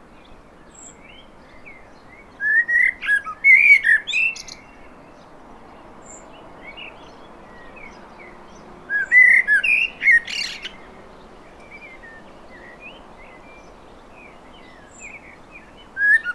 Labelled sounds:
Common Blackbird (Turdus merula)
- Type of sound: song